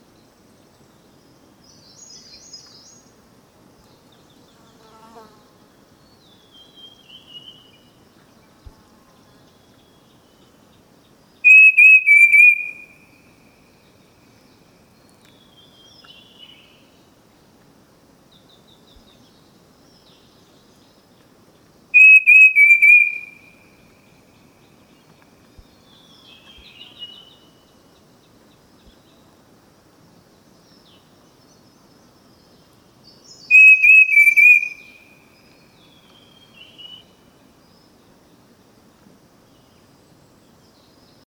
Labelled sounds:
Cachar Wedge-billed Babbler (Stachyris roberti)
- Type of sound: song